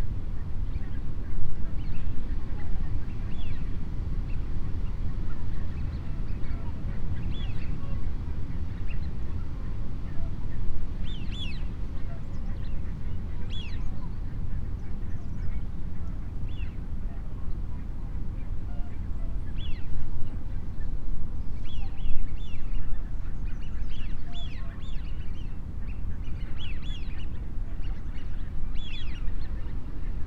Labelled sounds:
Eurasian Wigeon (Mareca penelope)